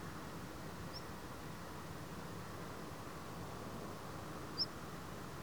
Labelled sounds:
Black Redstart (Phoenicurus ochruros)
- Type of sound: nocturnal flight call
- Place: Hachmühlen, Niedersachsen, Germany
- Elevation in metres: 110
- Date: 2021-02-28 02:07